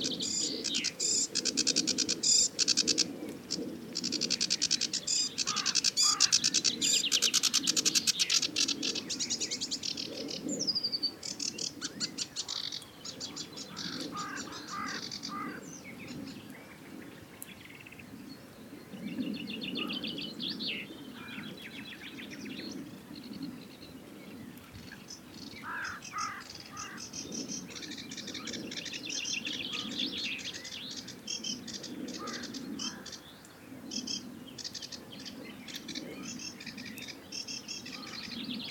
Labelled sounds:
Sedge Warbler (Acrocephalus schoenobaenus)
- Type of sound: song